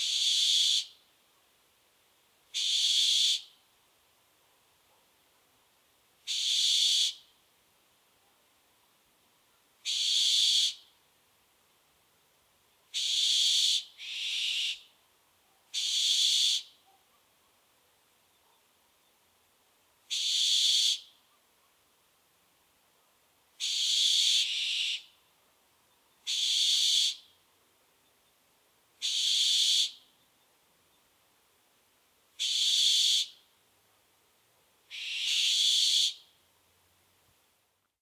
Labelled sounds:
Australian Masked Owl (Tyto novaehollandiae)
- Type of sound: call